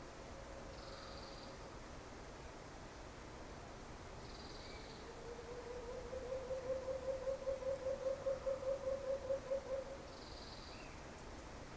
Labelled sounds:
Chestnut-throated Huet-huet (Pteroptochos castaneus)
- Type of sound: call, song
- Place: Reserva Nacional Altos de Lircay, Vilches, Region VII, Chile
- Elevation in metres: 1405
- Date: 2011-11-12 9:11
- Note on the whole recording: Sendero Aliwenmaurida (diff. birds to earlier recs from same day). After playback. Distance to mic. 20m (singing bird), 15m (calling bird)(both seen), plus another singing more distantly